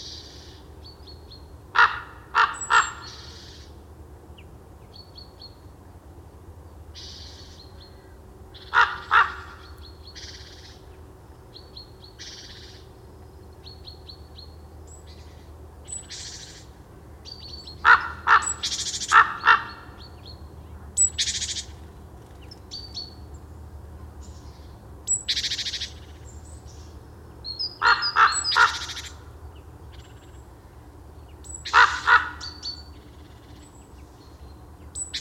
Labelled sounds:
Northern Raven (Corvus corax)
- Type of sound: call